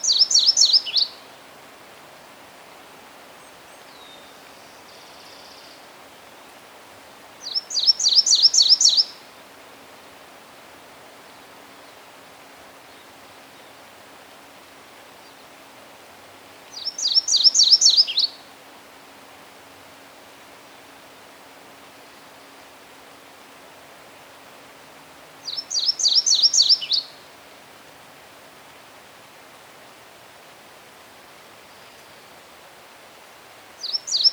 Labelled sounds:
MacGillivray's Warbler (Geothlypis tolmiei)
- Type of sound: song